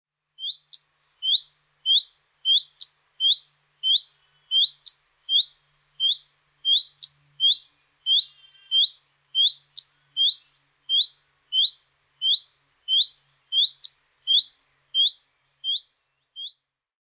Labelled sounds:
Common Redstart (Phoenicurus phoenicurus)
- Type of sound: alarm call
- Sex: female
- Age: adult
- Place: Great Britain, Cumbria, England, United Kingdom
- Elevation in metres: 200
- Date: 2019-06-11 20:00
- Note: Alarm calls from a female Common Redstart with food for nestlings or fledglings in sheep pasture with small oak copses